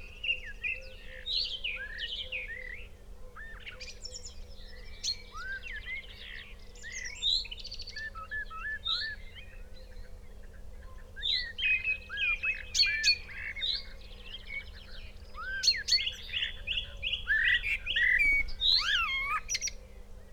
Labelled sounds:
Song Thrush (Turdus philomelos)
- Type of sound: song